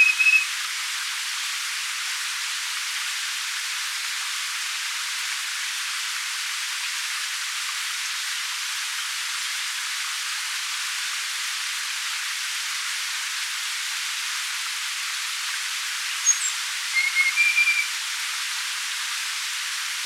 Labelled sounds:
Brown-chested Jungle Flycatcher (Cyornis brunneatus)
- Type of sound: song